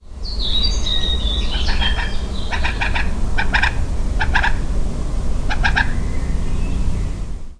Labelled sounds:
Common Moorhen (Gallinula chloropus)
- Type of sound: call, nocturnal flight call
- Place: Great Britain (near Biggleswade), Central Bedfordshire, England, United Kingdom
- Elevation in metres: 30
- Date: 2019-04-26 04:30